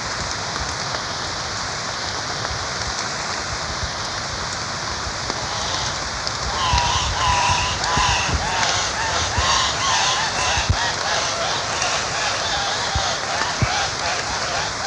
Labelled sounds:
Andean Cock-of-the-rock (Rupicola peruvianus)
- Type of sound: song